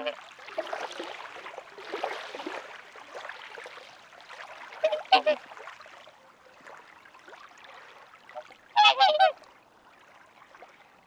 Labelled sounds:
Whooper Swan (Cygnus cygnus)
- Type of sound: call